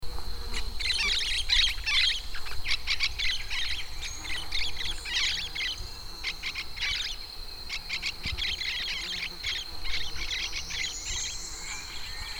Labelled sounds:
Pileated Parrot (Pionopsitta pileata)
- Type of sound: call, song
- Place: Forestal Belga (Cruce Caballero), San Pedro, Misiones, Argentina
- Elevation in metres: 420
- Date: 2019-10-12 10:00